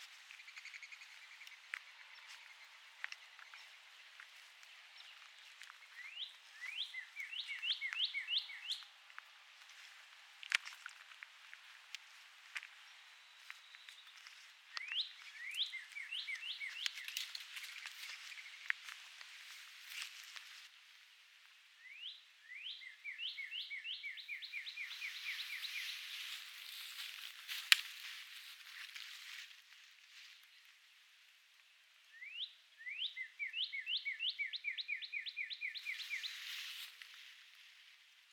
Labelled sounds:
Northern Cardinal (Cardinalis cardinalis)
- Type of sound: song